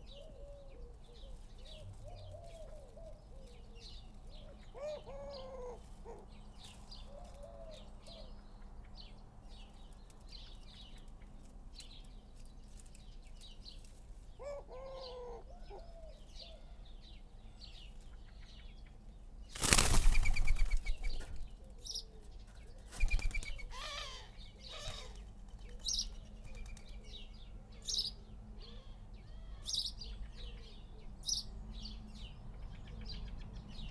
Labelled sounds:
Eurasian Collared Dove (Streptopelia decaocto)